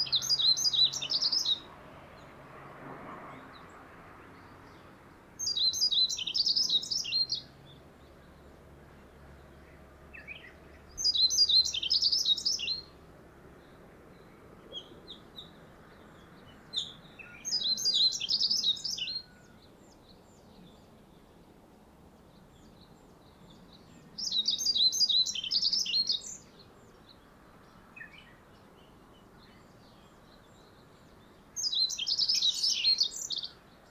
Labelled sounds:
Yellow-throated Bunting (Emberiza elegans)
- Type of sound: song